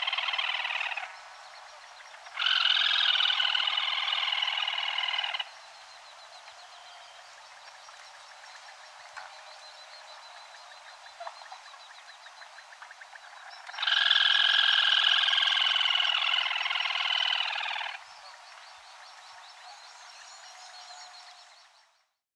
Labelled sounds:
Rufous-sided Crake (Laterallus melanophaius)
- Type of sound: song